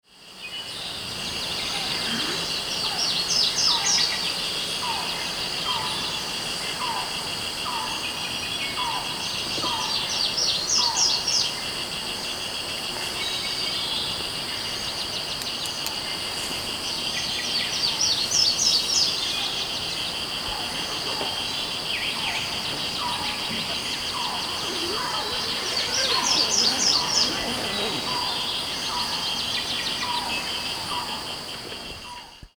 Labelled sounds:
Slate-throated Whitestart (Myioborus miniatus)
- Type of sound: song
- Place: Cusuco National Park, Honduras
- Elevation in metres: 1614
- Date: 2015-06-08 06:05
- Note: From 0:02, 0:09 etc